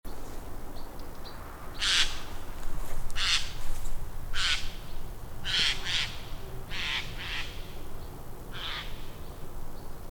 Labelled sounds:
Eurasian Jay (Garrulus glandarius)
- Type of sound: alarm call
- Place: Tailly, Côte-d'Or, Bourgogne Franche-Comté, France
- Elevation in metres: 200
- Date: 2016-08-26 09:00